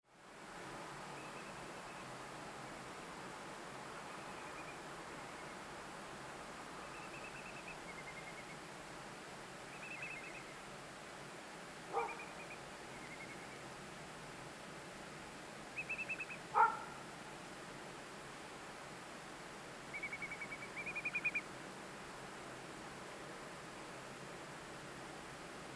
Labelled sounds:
Eurasian Whimbrel (Numenius phaeopus)
- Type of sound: nocturnal flight call
- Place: Holmfirth, West Yorkshire, England, United Kingdom
- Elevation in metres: 150
- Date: 2021-05-09 22:13